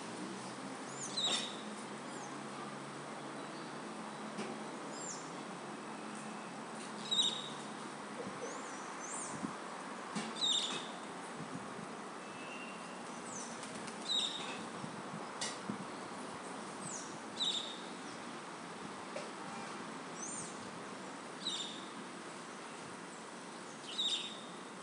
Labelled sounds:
Boat-billed Flycatcher (Megarynchus pitangua)
- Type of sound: call